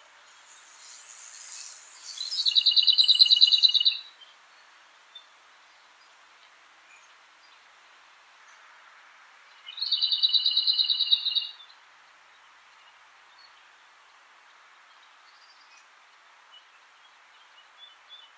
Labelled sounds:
Lesser Whitethroat (Curruca curruca)
- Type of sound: song